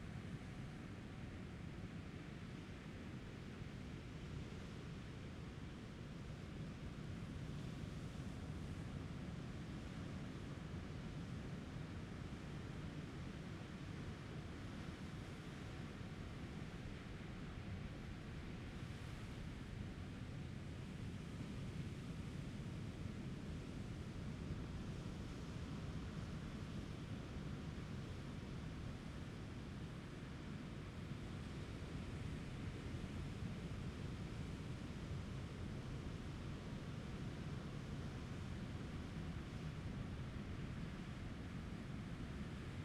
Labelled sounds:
Grey Petrel (Procellaria cinerea)
- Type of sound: song